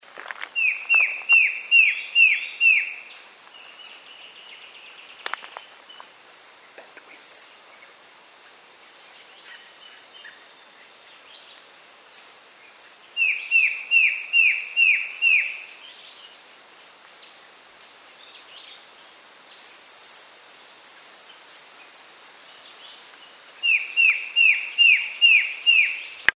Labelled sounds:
Black-headed Antbird (Percnostola rufifrons)
- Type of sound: song
- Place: Brownsweg, Brokopondo, Suriname
- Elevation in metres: 460
- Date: 2017-11-14 09:09